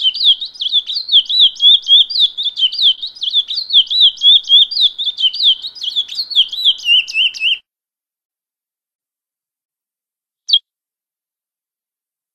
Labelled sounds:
Chestnut-bellied Seed Finch (Sporophila angolensis)
- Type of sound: song